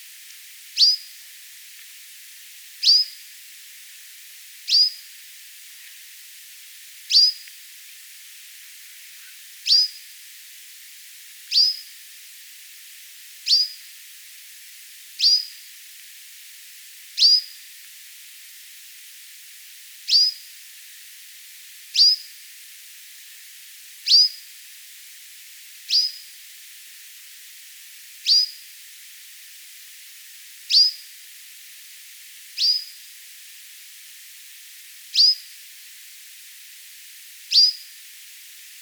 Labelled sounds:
Dark-rumped Rosefinch (Carpodacus edwardsii)
- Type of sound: call
- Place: Dirang, India
- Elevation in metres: 3000
- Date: 2024-02-18 09:30